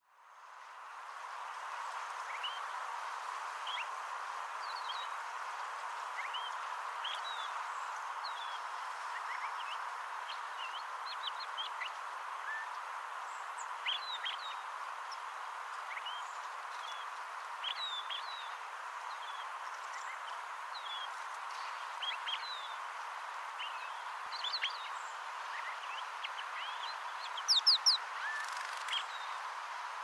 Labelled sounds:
Pine Grosbeak (Pinicola enucleator)
- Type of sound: call, subsong
- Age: juvenile
- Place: Pilotvägen (near Täby), Täby Municipality, Stockholms län, Sweden
- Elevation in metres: 40
- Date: 2021-12-18 11:30
- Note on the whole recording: Female colured type, but most likely a first winter male. Two birds present. Principly, one very vocal bird, uttering subsong type notes, as well as more typical calls. A second bird was calling from a nearby pine. Up to ten birds at the site, feeding in an urban area on Rowan berry seeds, in a children's playground